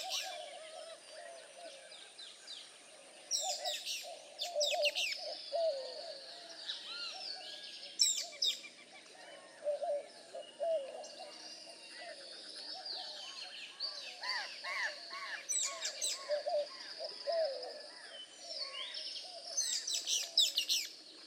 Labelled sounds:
Social Flycatcher (Myiozetetes similis)
- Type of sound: call